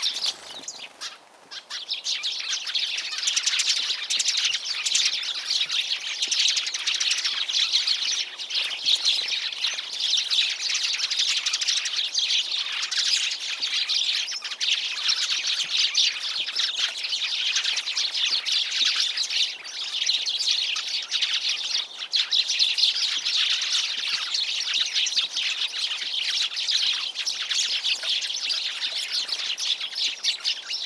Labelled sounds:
Eurasian Tree Sparrow (Passer montanus)
- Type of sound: call